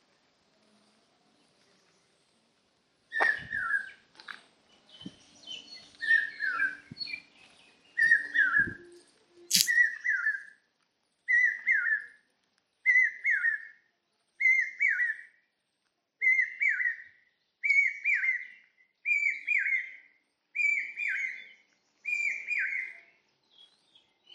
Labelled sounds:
Common Hawk-Cuckoo (Hierococcyx varius)